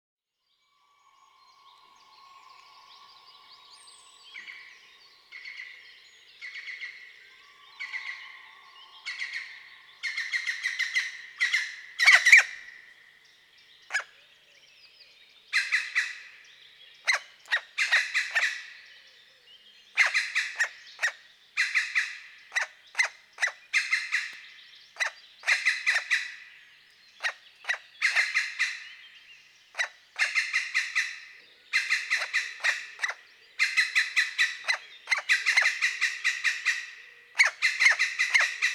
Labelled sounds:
European Green Woodpecker (Picus viridis)
- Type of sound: begging call, call
- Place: Bengtstorp, Götarshemmet Tibro Västergötland, Sweden
- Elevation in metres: 180
- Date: 2016-06-14 00:00
- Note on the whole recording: Call from adult and begging call från nestlings. Recorded with deployed microphone Telinga SSM